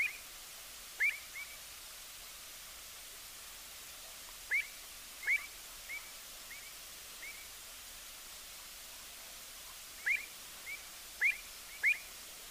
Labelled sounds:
Pied Avocet (Recurvirostra avosetta)